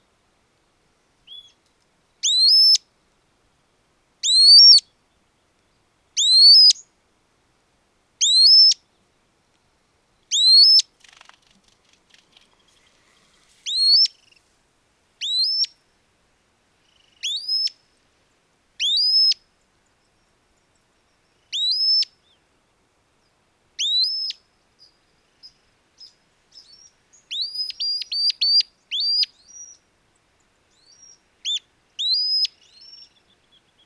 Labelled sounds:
Rock Earthcreeper (Ochetorhynchus andaecola)
- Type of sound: call